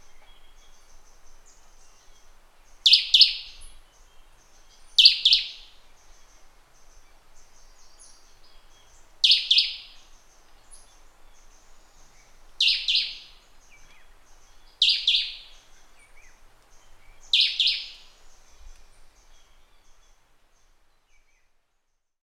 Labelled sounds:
Beautiful Jay (Cyanolyca pulchra)
- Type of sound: song